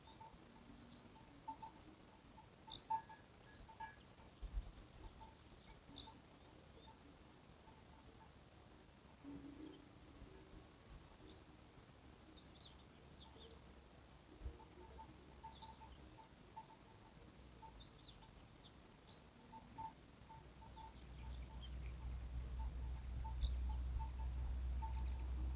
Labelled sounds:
Yellowhammer (Emberiza citrinella)
- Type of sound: call
- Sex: male
- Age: adult
- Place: Villablino (near Riolago), León, Castilla y León, Spain
- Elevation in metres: 1200
- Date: 2022-05-07 20:00